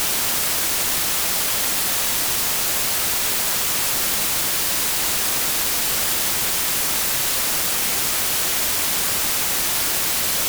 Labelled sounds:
Raymond's Bush-cricket (Yersinella raymondii)
- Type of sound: calling song